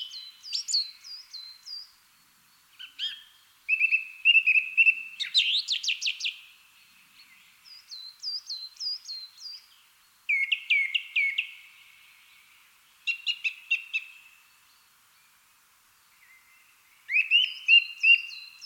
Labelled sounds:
Song Thrush (Turdus philomelos)
- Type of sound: song